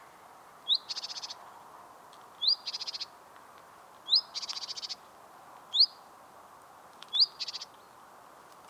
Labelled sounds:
Great Tit (Parus major)
- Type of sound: call
- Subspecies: major
- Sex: male
- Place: Lexmond, Vijfheerenlanden, Zuid-Holland, Netherlands
- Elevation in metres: 0
- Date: 2019-10-20 09:15